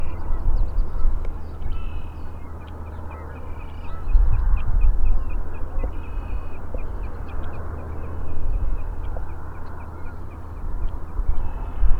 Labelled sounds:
Wilson's Snipe (Gallinago delicata)
- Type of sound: call
- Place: Running Deer Natural Area, Fort Collins, Larimer Cty, Colorado, United States
- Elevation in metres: 1492
- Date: 2012-05-06 07:20
- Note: chip calls from a distant bird on the ground